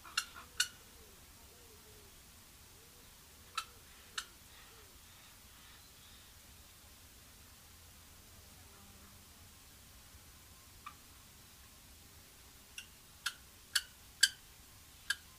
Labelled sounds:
Common Kestrel (Falco tinnunculus)